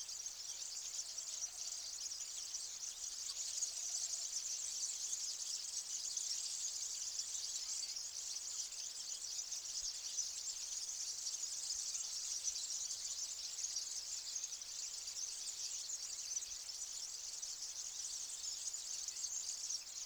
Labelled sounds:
European Serin (Serinus serinus)
- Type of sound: song